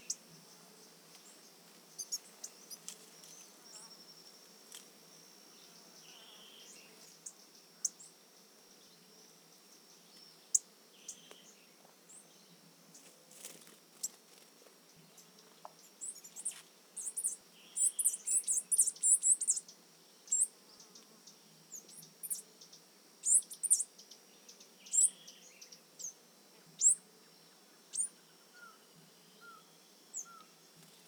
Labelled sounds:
Grey Pileated Finch (Coryphospingus pileatus)
- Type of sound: call
- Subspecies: pileatus
- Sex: female, male
- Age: adult
- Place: Poções, State of Bahia, Brazil
- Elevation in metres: 800
- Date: 2023-01-10 11:02